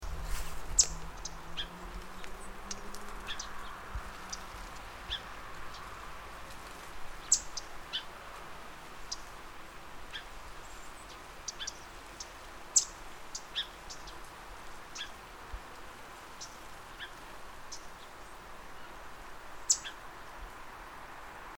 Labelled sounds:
American Yellow Warbler (Setophaga aestiva)
- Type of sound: call, contact calls
- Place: Swan Lake, Victoria, Vancouver Island, BC, Canada
- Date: 2012-08-19 07:27